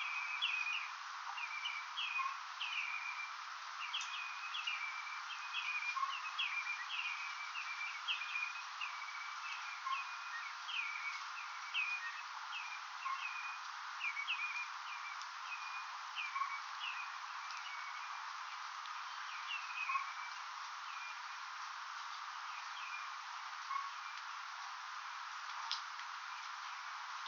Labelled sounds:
Common Redshank (Tringa totanus)
- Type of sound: flight call